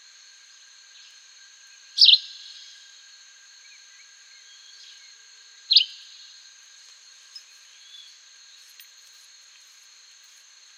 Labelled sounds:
Yellow-green Vireo (Vireo flavoviridis)
- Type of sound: song